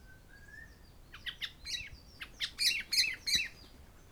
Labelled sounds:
Great Thrush (Turdus fuscater)
- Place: Bello, Antioquia, Colombia
- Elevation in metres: 3100
- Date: 2024-02-07 10:30